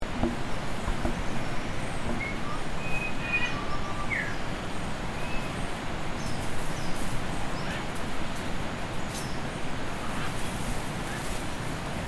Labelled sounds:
Antioquia Wren (Thryophilus sernai)
- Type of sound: song
- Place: Liborina, Antioquia, Colombia
- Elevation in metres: 420
- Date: 2017-06-20 08:00
- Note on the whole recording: Male heard on forest interior of dry forest probably from understory, we capture a male in this place with mist nets , But I cannot be secure if it is the same male that I recorded several times (see XC415397 ). Anyway , species appears to be abundant in the place. Background a flock of Ara militaris. Recording distance was 10 meters